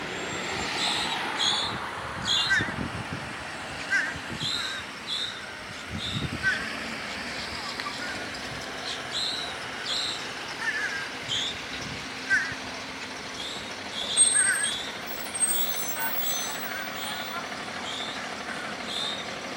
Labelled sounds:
Boat-tailed Grackle (Quiscalus major)
- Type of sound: song
- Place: Keyport, Monmouth County, New Jersey, United States
- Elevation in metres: 0
- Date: 2019-10-12 01:30
- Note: Short Song